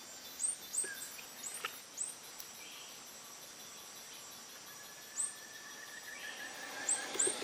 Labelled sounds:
Short-billed Honeycreeper (Cyanerpes nitidus)
- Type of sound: call
- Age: adult
- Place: Sinop, Mato Grosso, Rio azul, Brazil
- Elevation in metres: 320
- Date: 2022-09-22 16:51
- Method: in the hand